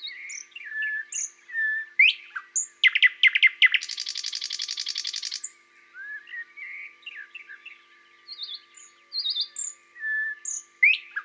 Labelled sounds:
Thrush Nightingale (Luscinia luscinia)